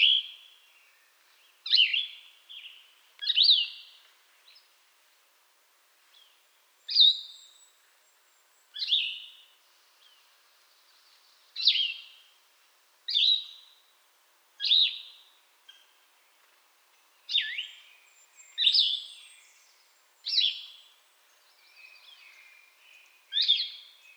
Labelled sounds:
Cassin's Vireo (Vireo cassinii)
- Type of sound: song